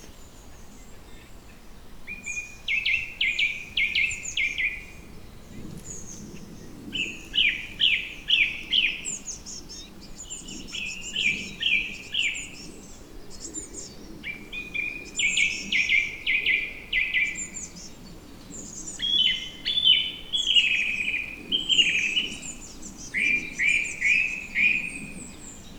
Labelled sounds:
Song Thrush (Turdus philomelos)
- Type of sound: song